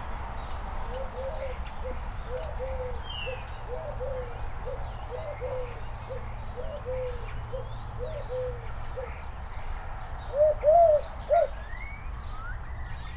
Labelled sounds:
Eurasian Collared Dove (Streptopelia decaocto)